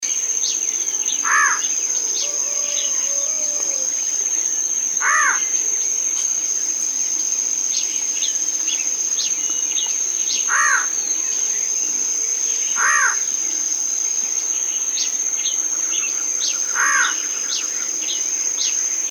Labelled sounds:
Barred Antshrike (Thamnophilus doliatus)
- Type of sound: call
- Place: Passo do Lontra, Pantanal de Miranda, MS, Brazil
- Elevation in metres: 90
- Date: 2000-01-15 06:09